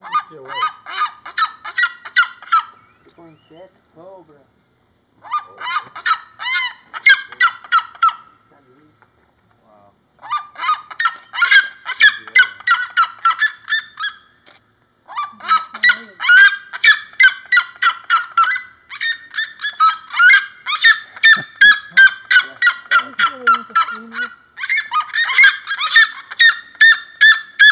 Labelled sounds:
Red-legged Seriema (Cariama cristata)
- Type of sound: duet, song
- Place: San Bernardo Farm, Nova Friburgo, Rio de Janeiro, Brazil
- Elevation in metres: 1400
- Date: 2016-09-03 13:42